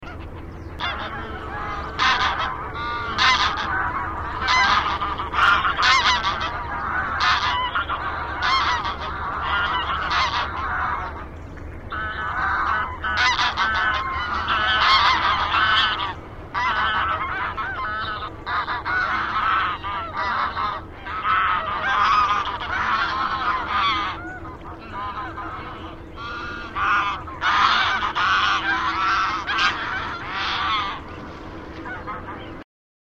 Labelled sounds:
Greylag Goose (Anser anser)
- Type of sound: call
- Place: Birieux, Ain, Auvergne-Rhône-Alpes, France
- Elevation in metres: 280
- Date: 2017-11-03 10:00
- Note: Sur le grand étang de Birieux en Dombes, les oies cendrées font une halte. Elles sont en nombre. Voici un court échantillon de leur "discussion" sonore